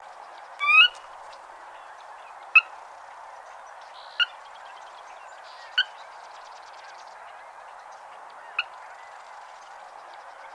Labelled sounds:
Sora (Porzana carolina)
- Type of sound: call
- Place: Salton Sea, CA, United States
- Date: 2007-02-14 08:00
- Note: ID certainty 100%. (Archiv. tape 500 side A track 42 seq. A)